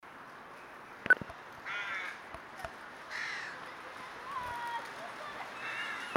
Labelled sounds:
Rook (Corvus frugilegus)
- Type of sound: call
- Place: Reims, Marne, Grand Est, France
- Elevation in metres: 100
- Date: 2021-04-25 15:00